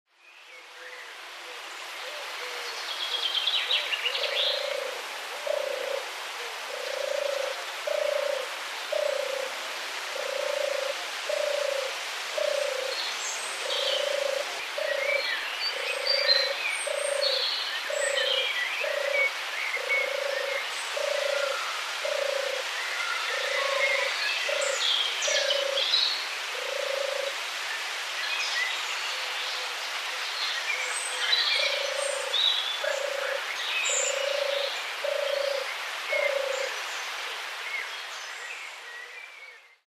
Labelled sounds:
European Turtle Dove (Streptopelia turtur)
- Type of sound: call, song
- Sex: male
- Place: Wichelen, East Flanders, Flemish Region, Belgium
- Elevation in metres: 0
- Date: 2012-05-29 17:00
- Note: Locatie: Kalkense Meersen, langendonk, oude scheldearm met rietvegetatie en loofbomen, aan pompgemaal